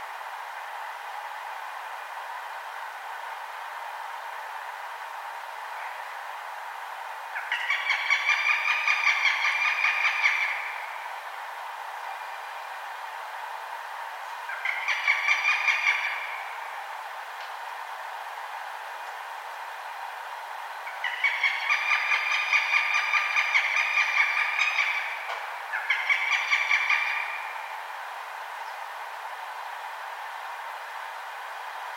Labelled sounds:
Eurasian Jay (Garrulus glandarius)